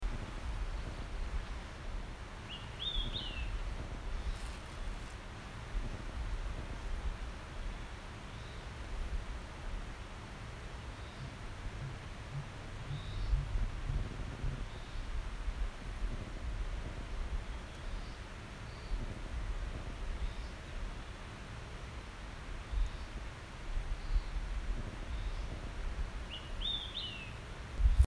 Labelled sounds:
Olive-sided Flycatcher (Contopus cooperi)
- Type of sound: song
- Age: adult
- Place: Mammoth Lakes, Mono County, California, United States
- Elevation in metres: 2600
- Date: 2022-05-29 07:00